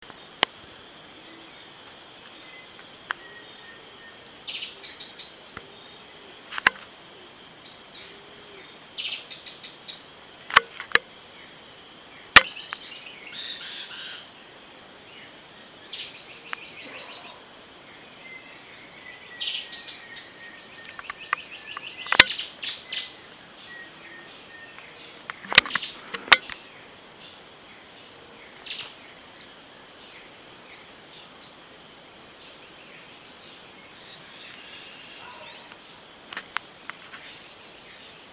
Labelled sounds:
Red-billed Scythebill (Campylorhamphus trochilirostris)
- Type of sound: alarm call, call, song
- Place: Vegachí, Antioquia, Colombia
- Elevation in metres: 900
- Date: 2016-03-09 06:30
- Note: One individual was observed on forest interior on secondary forest. Cut was edited in the final part. But all cut is of the same individual. First the individual emits its charateristic calls , then it produces an alarm call and finally the individual sings its particular song. Recording distance was 8 meters. If someone needs the file without edition , just write me